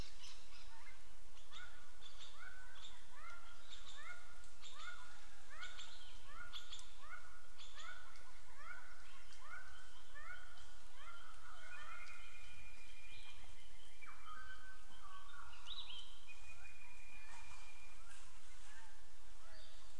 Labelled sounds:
Northern Rosella (Platycercus venustus)
- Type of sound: call, duet
- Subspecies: venustus
- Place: TFM19, Kakadu, West Arnhem Shire, Northern Territory, Australia
- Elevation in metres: 40
- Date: 2018-06-20 6:50
- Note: Probably a bit soft, probably in flight